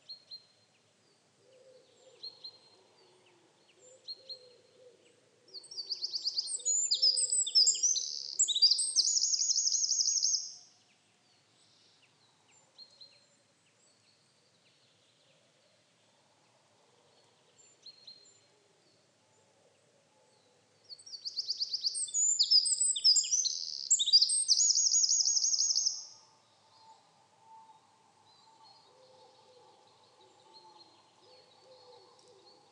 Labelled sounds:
Eurasian Wren (Troglodytes troglodytes)
- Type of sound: song